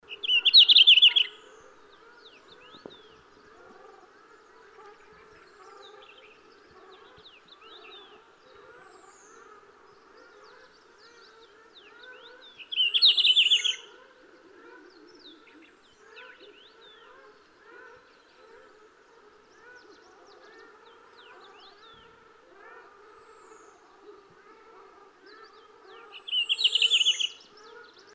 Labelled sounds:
Red-flanked Bluetail (Tarsiger cyanurus)
- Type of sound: song
- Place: Terkhiin Tsagaan Nuur, Mongolia
- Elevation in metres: 2100
- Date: 2013-06-05 06:51